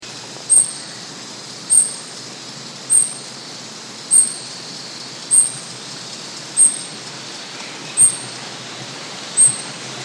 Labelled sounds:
Gould's Jewelfront (Heliodoxa aurescens)
- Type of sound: Song
- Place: Río San Antonio, La Paz, Bolivia
- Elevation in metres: 300
- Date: 1997-08-17 11:04
- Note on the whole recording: A male. Perched ca. 12 m up in subcanopy inside forest. About 90 seconds with some wind noise were removed